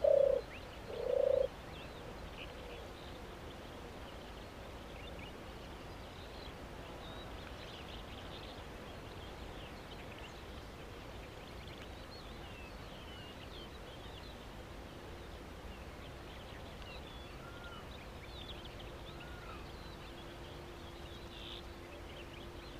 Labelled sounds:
European Turtle Dove (Streptopelia turtur)
- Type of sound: song